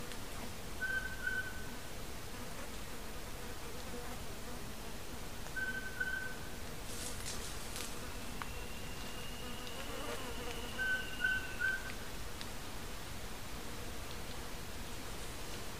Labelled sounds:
East Brazilian Pygmy Owl (Glaucidium minutissimum)
- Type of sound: song
- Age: adult
- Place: Fazenda São Miguel, Itajá, Goiás, Brazil
- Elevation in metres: 550
- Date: 2024-01-20 11:38
- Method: in the hand